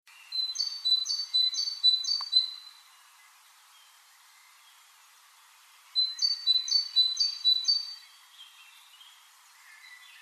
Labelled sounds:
Great Tit (Parus major)
- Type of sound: song
- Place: Königstuhl Heidelberg, Germany
- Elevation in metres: 450
- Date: 2018-05-12 19:00